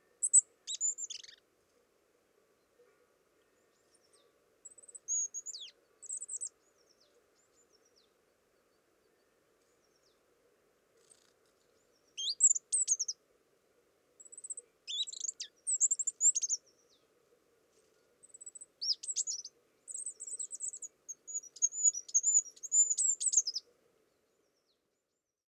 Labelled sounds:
Goldcrest (Regulus regulus)